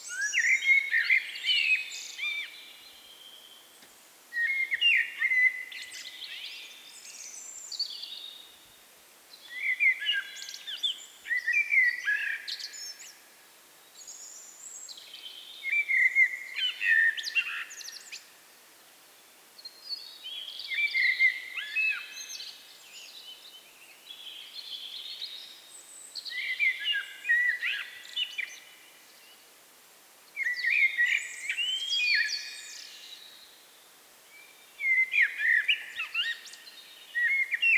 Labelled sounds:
Common Blackbird (Turdus merula)
- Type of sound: song